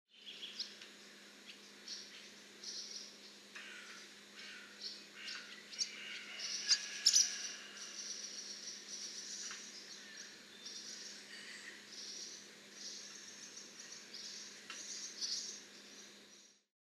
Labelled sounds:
Barn Swallow (Hirundo rustica)
- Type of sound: call
- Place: Boortmeerbeek, Vlaams-Brabant, Vlaanderen, Belgium
- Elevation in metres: 10
- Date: 2017-07-16 9:00